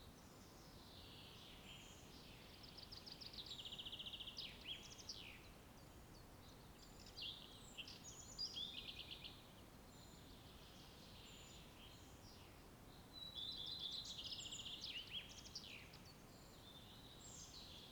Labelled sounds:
Common Redstart (Phoenicurus phoenicurus)
- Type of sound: song